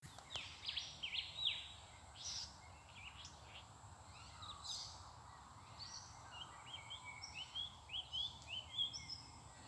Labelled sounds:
Rufous Whistler (Pachycephala rufiventris)
- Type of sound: song
- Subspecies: rufiventris
- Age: adult
- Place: Aspley, Brisbane City, Queensland, Australia
- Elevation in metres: 30
- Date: 2019-12-08 05:13